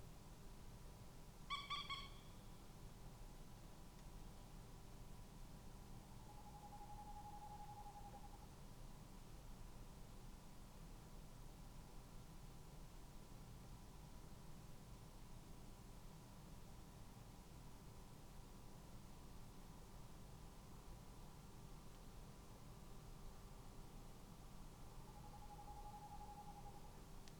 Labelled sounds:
Tawny Owl (Strix aluco)